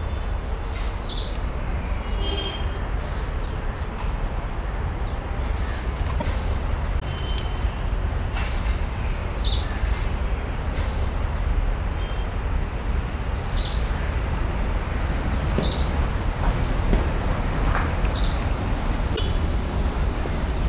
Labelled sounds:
Green Warbler (Phylloscopus nitidus)
- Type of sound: call